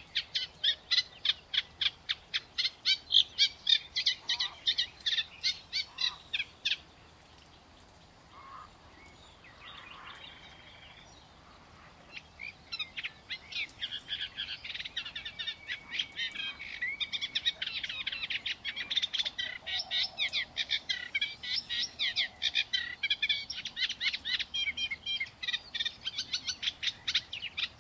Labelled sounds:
Eurasian Reed Warbler (Acrocephalus scirpaceus)
- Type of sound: song